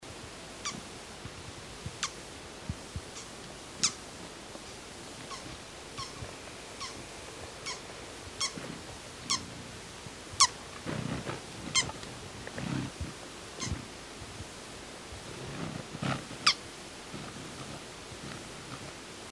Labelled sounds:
Buff-winged Starfrontlet (Coeligena lutetiae)
- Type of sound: flight call
- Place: Pichincha: Yanacocha, Volcán Pichincha, Ecuador
- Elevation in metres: 3500
- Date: 2005-02-22